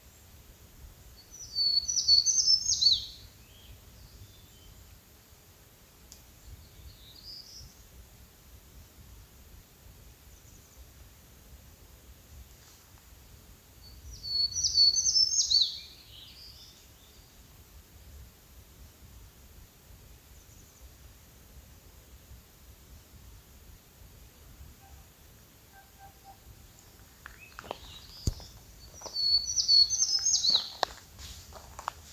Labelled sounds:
Hermit Warbler (Setophaga occidentalis)
- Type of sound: song
- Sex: male
- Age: adult
- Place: Dora Ridge Road, Dora, Coos County, Oregon, United States
- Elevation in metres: 190
- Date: 2021-07-06 11:27